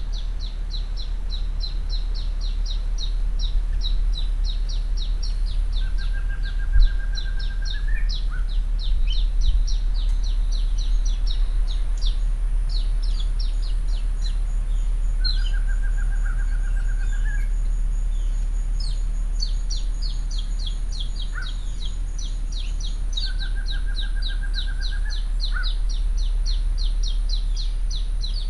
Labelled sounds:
Dot-winged Antwren (Microrhopias quixensis)
- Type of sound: call